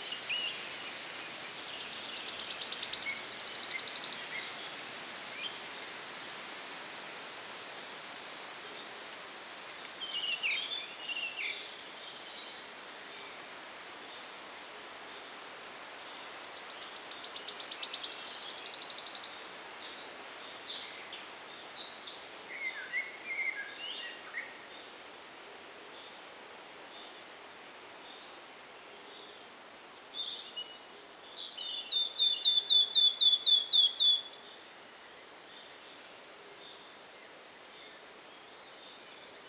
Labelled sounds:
Wood Warbler (Phylloscopus sibilatrix)
- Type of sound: song